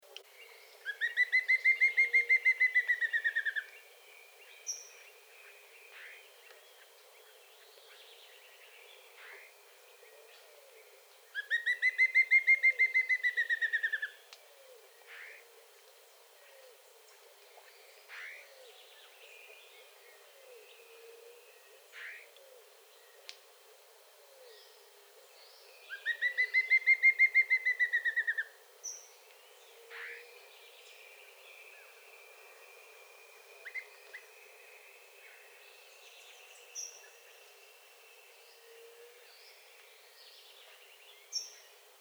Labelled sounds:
Spot-breasted Antvireo (Dysithamnus stictothorax)
- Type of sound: song
- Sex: male
- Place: Estação Ecológica de Santa Lúcia, Santa Teresa, Espírito Santo, Brazil
- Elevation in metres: 630
- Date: 2016-08-17 08:30
- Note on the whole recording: Male song ( same XC336113 )